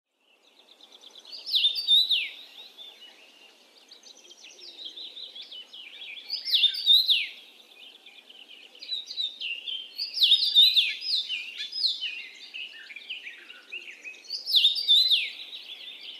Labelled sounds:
Common Rosefinch (Carpodacus erythrinus)
- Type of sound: song
- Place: Saunja, Noarootsi Parish, Lääne maakond, Estonia
- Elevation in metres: 0
- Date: 2016-05-18 06:20
- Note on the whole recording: Recorded from webcam White-tailed eagle (Merikotkas), Saunja bay, Läänemaa, Estonia